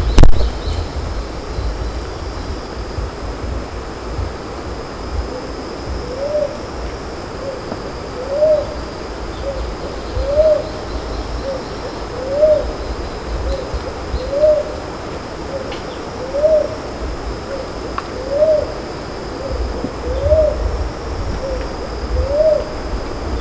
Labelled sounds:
Philippine Cuckoo-Dove (Macropygia tenuirostris)
- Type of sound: call